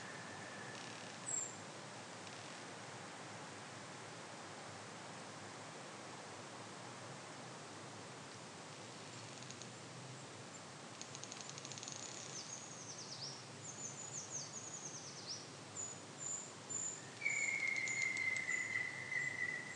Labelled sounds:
Grey-headed Woodpecker (Picus canus)
- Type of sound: song